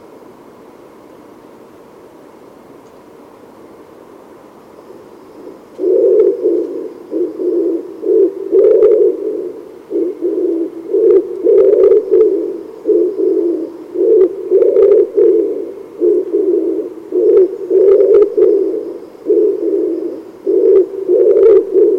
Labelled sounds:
Common Wood Pigeon (Columba palumbus)
- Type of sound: song